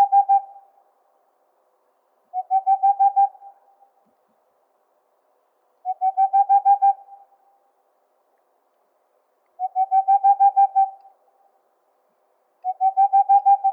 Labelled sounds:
Boreal Owl (Aegolius funereus)
- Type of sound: song